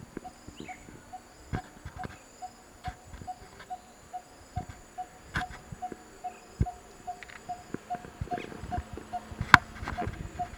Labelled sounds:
Coppersmith Barbet (Psilopogon haemacephalus)
- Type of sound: song
- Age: adult
- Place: Petchaburi, Kaeng Krachan, Kum Nang Phaya Resort and environment, Thailand
- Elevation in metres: 220
- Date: 2023-02-08 16:45